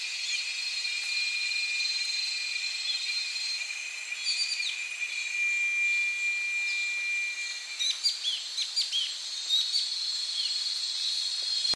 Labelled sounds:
Red-billed Pied Tanager (Lamprospiza melanoleuca)